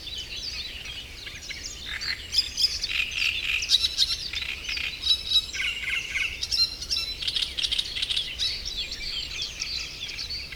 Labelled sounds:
Great Reed Warbler (Acrocephalus arundinaceus)
- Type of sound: song